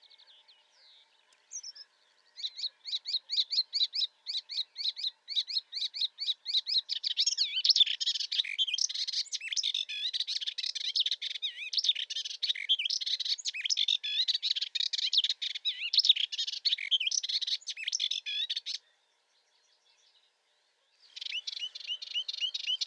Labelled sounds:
Melodious Warbler (Hippolais polyglotta)
- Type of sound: song